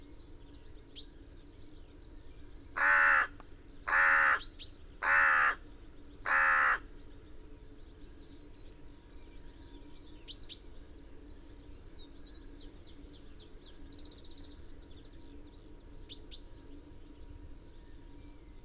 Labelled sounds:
Carrion Crow (Corvus corone)
- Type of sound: call
- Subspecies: corone
- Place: Ryedale District, (near Helperthorpe), North Yorkshire, England, United Kingdom
- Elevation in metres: 80
- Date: 2019-06-05 05:03